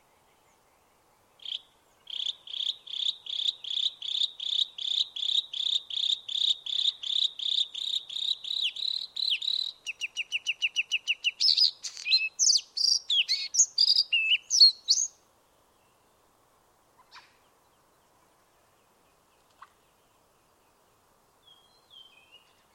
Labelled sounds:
Bluethroat (Luscinia svecica)